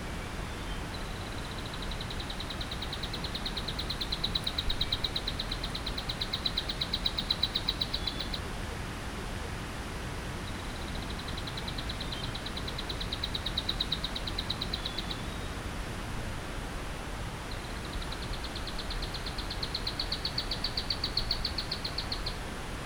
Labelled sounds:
Silvery-fronted Tapaculo (Scytalopus argentifrons)
- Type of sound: song
- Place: Sendero Los Quetzales, Chiriqui Province, Panama
- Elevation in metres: 2400
- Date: 2017-11-27 10:32